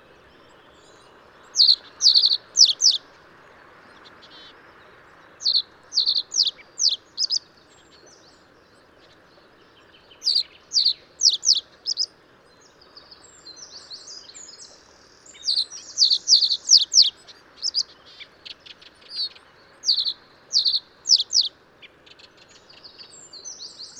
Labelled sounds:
Common Reed Bunting (Emberiza schoeniclus)
- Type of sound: song